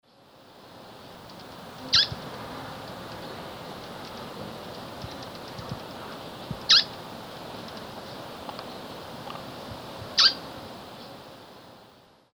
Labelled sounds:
Grey-and-white Tyrannulet (Pseudelaenia leucospodia)
- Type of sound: call
- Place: Guayas: Salinas, Ecuador
- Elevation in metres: 10